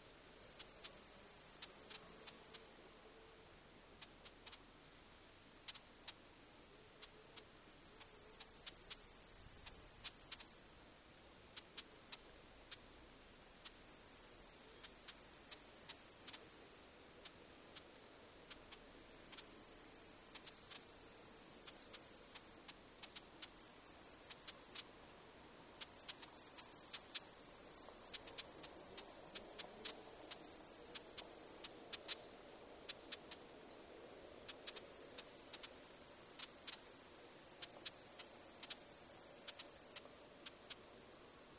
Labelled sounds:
Red-backed Shrike (Lanius collurio)
- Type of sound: call